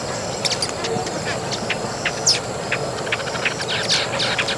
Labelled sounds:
Northern Brown-throated Weaver (Ploceus castanops)
- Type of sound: call
- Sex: male
- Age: adult
- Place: Homa Bay Town (near Homa Bay), Asego, Homa Bay County, Kenya
- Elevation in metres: 1100
- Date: 2023-05-29 07:00